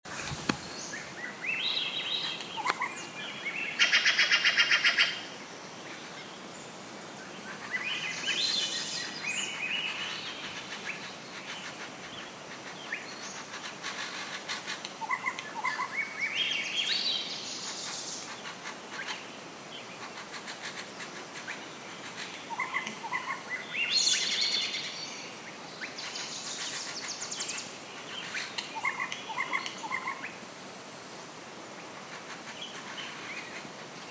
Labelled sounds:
Steller's Jay (Cyanocitta stelleri)
- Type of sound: call
- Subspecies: stelleri
- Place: Neskowin, Tillamook County, Oregon, United States
- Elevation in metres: 120
- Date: 2016-06-20 07:00
- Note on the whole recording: Recorded with iPhone. One STJA in flock. Agitated and repeated "who whip it" call